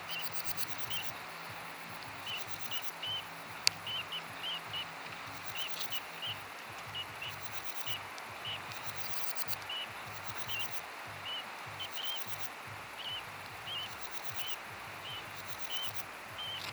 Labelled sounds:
Dunlin (Calidris alpina)